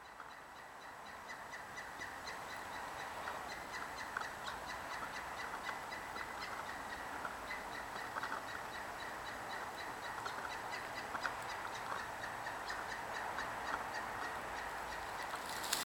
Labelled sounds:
Pileated Woodpecker (Dryocopus pileatus)
- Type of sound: call
- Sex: male
- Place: Massachusetts (near Concord), Middlesex County, Massachusetts, United States
- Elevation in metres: 50
- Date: 2017-01-14 09:30